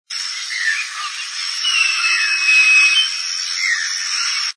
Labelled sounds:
Slate-colored Hawk (Buteogallus schistaceus)
- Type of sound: song
- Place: Puesto Limonal, Parque Nacional Manu, Madre de Dios, Peru
- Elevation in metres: 650
- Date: 2006-09-22